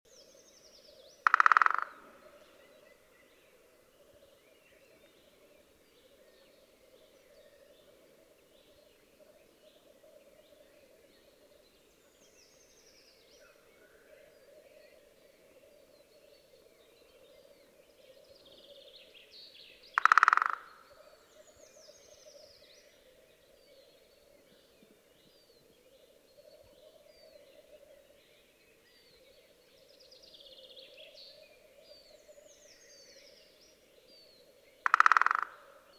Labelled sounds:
Great Spotted Woodpecker (Dendrocopos major)
- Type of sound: drumming
- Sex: male
- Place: Tivedens National Park, Västergötland, Sweden
- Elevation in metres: 170
- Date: 2014-04-19 05:53